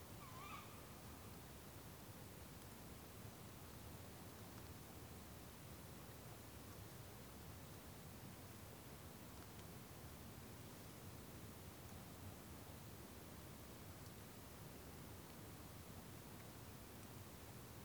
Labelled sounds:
Tawny Owl (Strix aluco)